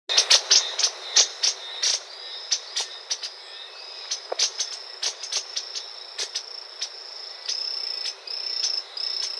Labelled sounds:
Dusky-faced Tanager (Mitrospingus cassinii)
- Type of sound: call
- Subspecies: cassinii
- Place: 7 km west of Lita, Esmeraldas, Ecuador
- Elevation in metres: 750
- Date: 2001-04-06 00:00